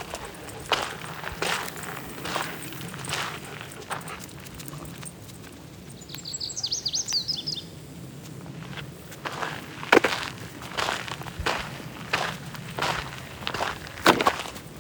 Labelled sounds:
Lazuli Bunting (Passerina amoena)
- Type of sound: song